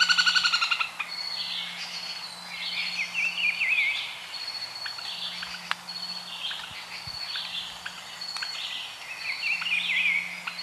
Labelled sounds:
Sepia-capped Flycatcher (Leptopogon amaurocephalus)